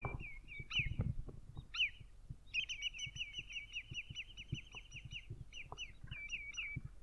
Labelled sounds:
Marsh Sandpiper (Tringa stagnatilis)
- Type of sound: alarm call, call
- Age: adult
- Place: Gmina Koniecpol (near Okołowice), częstochowski, Silesian Voivodeship, Poland
- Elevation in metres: 220
- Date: 2022-04-28 15:30